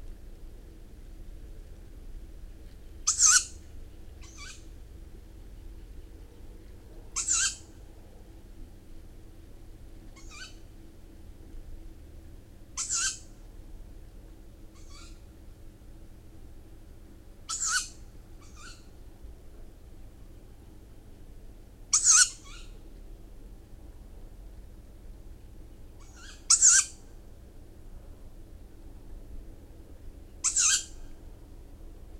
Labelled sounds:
Tawny Owl (Strix aluco)
- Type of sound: begging call